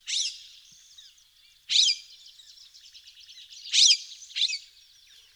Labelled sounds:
Woodhouse's Scrub Jay (Aphelocoma woodhouseii)
- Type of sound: call
- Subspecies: sumichrasti
- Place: San Agustín Etla, Oaxaca, Mexico
- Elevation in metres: 1800
- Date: 2020-07-19 07:00
- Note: wildtronics mono amplified, Tascam Dr05 normalized -10db, aufilter